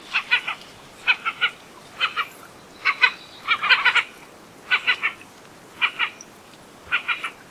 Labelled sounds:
Lesser Black-backed Gull (Larus fuscus)
- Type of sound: call
- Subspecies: fuscus
- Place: Pitkäjärvi, Jyväskylä, Central Finland, Finland
- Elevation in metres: 80
- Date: 2012-06-12 07:00